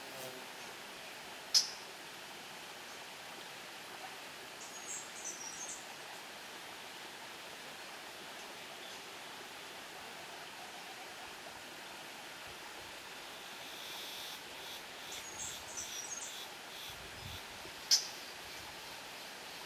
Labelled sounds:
Little Cuckoo (Coccycua minuta)
- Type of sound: call
- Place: Taquaral de Goiás, Taquaral de Goiás, Goiás, Brazil
- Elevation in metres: 750
- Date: 2022-12-19 11:37